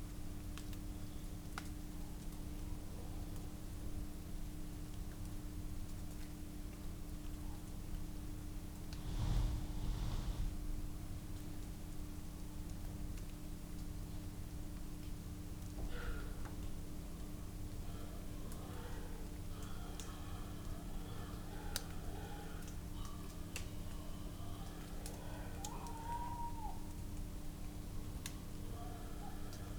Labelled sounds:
Tawny Owl (Strix aluco)
- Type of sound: call